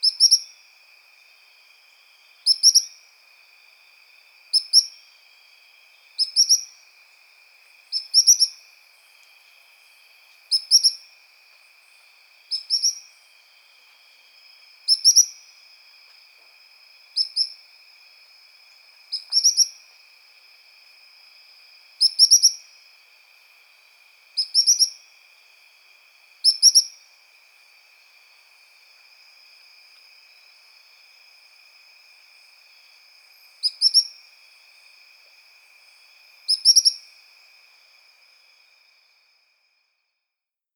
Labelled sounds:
Tropical Kingbird (Tyrannus melancholicus)